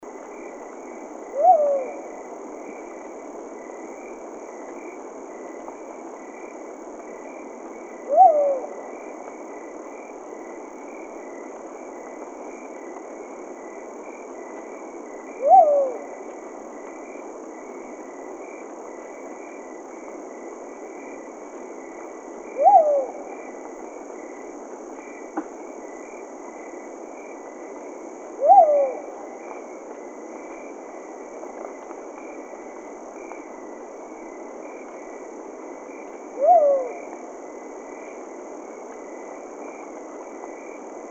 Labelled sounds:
African Wood Owl (Strix woodfordii)
- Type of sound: song
- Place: Bale, Oromia, Ethiopia
- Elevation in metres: 1700
- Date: 2011-11-07 18:46